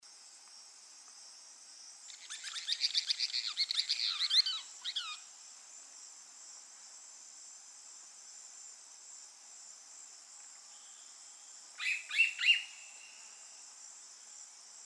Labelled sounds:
Lesser Kiskadee (Philohydor lictor)
- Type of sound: call
- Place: ARCC, Madre de Dios, Peru
- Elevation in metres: 240
- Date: 2013-03-04 17:08